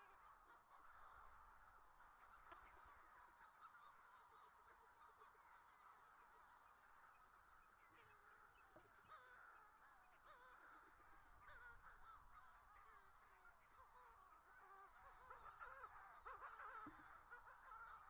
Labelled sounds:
Manx Shearwater (Puffinus puffinus)
- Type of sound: call